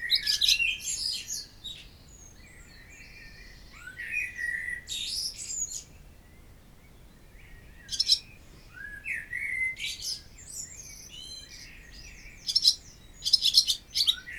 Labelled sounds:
Barn Swallow (Hirundo rustica)
- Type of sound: song